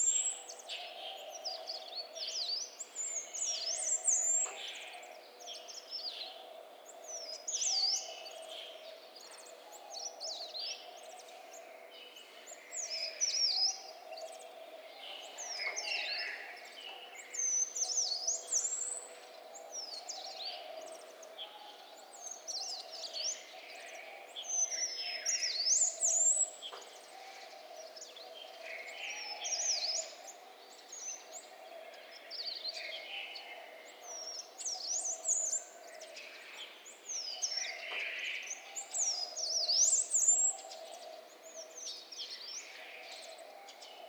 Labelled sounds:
Yellow-browed Warbler (Phylloscopus inornatus)